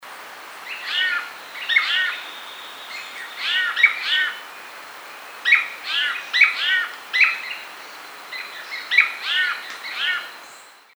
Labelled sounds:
White-necked Thrush (Turdus albicollis)
- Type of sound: call
- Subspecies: albicollis
- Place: Ubatuba, SP. Corcovado, Brazil
- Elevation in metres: 40
- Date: 1999-09-05 06:40